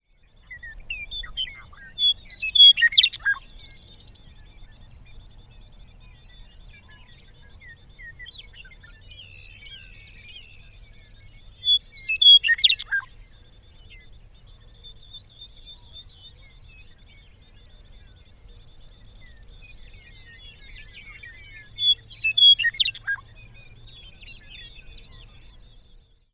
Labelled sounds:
Western Meadowlark (Sturnella neglecta)
- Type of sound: song
- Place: Pipit Hill, Yuma County, Colorado, United States
- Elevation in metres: 1100
- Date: 2017-04-14 6:47